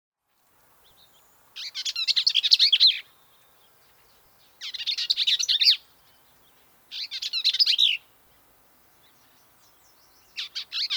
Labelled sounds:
Bell's Vireo (Vireo bellii)
- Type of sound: song
- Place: Bird and Butterfly Garden, Tijuana River Valley Regional Park, San Diego Co, California, United States
- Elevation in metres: 10
- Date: 2020-08-13 08:00